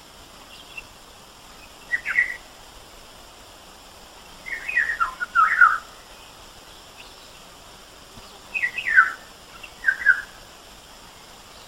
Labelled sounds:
Eurasian Golden Oriole (Oriolus oriolus)
- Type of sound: song